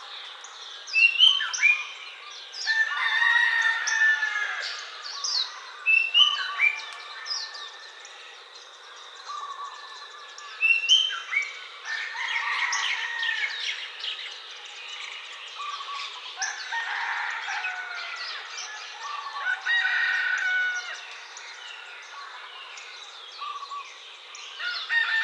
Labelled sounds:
Red Junglefowl (Gallus gallus)
- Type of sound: call